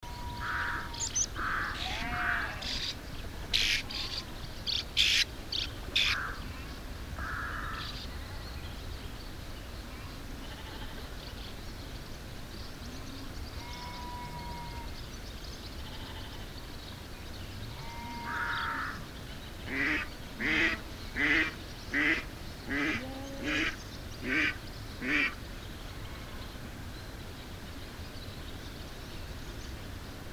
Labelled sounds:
Sand Martin (Riparia riparia)
- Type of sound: call, flight call
- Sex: female, male
- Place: Kilninver, Argyll and Bute, Scotland, United Kingdom
- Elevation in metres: 80
- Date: 2005-08-11 06:00
- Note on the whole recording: Sand martin colony soundscape ... no filtering ... parabolic on a tripod ... colony in a passing place on a single track road in a bank some 2m high